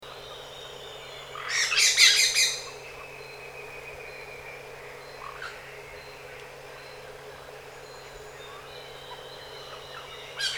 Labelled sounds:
Santarem Parakeet (Pyrrhura amazonum)
- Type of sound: call
- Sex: female, male
- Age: adult
- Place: Parauapebas, Para, Brazil
- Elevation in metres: 440
- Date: 2020-03-03 07:00